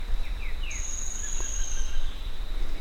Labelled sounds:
Spotted Piculet (Picumnus pygmaeus)
- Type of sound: song
- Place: Macarani, Bahia, Brazil
- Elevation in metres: 320
- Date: 2016-09-17 07:00